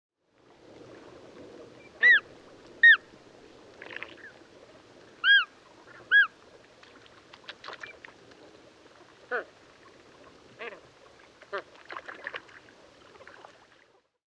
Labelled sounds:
Andean Flamingo (Phoenicoparrus andinus)
- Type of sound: call
- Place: Lake north of Abra Pampa, Jujuy, Argentina
- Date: 2013-10-17 16:00